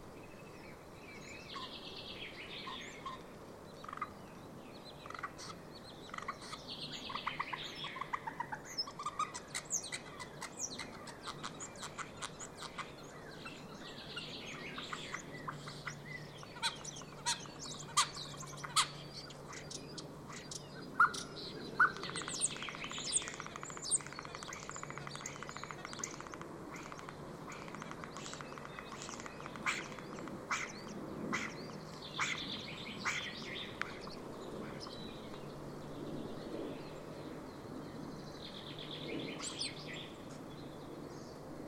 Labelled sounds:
Common Starling (Sturnus vulgaris)
- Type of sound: song